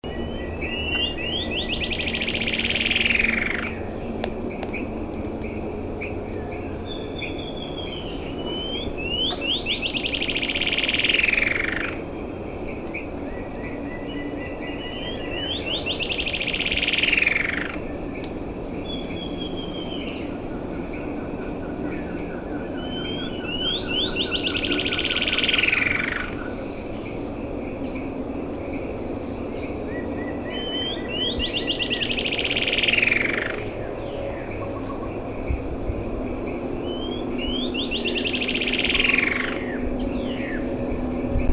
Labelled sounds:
Bluish-slate Antshrike (Thamnomanes schistogynus)
- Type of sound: song
- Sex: male
- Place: Rio Branco, Acre, Brazil
- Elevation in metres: 150
- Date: 2013-10-08 16:30